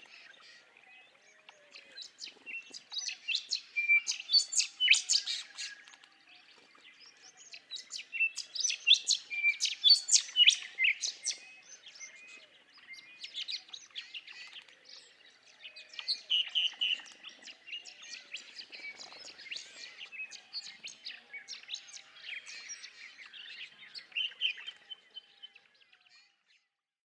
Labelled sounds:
Rufous Songlark (Cincloramphus mathewsi)
- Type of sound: song